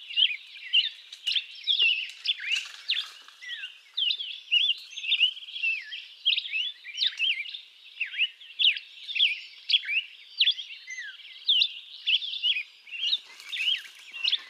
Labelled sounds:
Black-headed Grosbeak (Pheucticus melanocephalus)
- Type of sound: dawn song